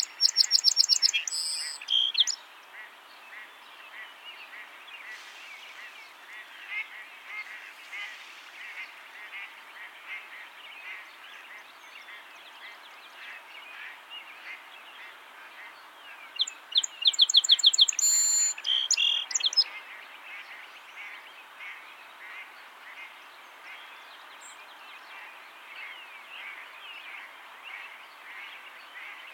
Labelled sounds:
Song Sparrow (Melospiza melodia)
- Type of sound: song